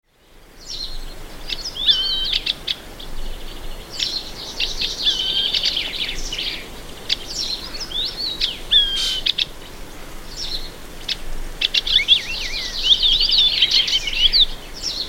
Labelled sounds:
Icterine Warbler (Hippolais icterina)
- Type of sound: song
- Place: Borgholm, Kalmar län, Sweden
- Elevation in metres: 0
- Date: 2015-06-06 04:00